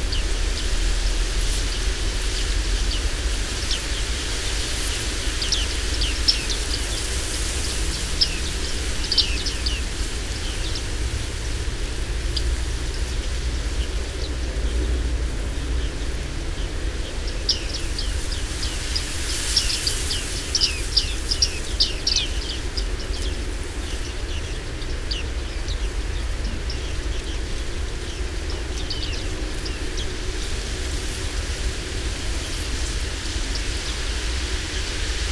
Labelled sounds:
Bearded Reedling (Panurus biarmicus)
- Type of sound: call